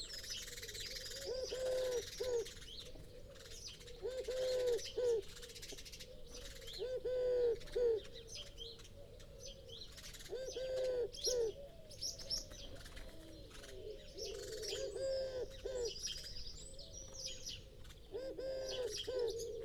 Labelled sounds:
Eurasian Collared Dove (Streptopelia decaocto)